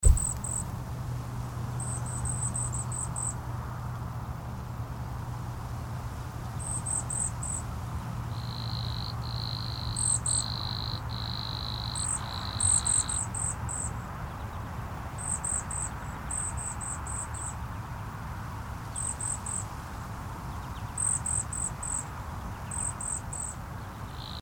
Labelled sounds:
Cedar Waxwing (Bombycilla cedrorum)
- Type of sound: call
- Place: Calgary, Rocky View County, Alberta, Canada
- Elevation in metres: 1100
- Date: 2022-07-09 06:00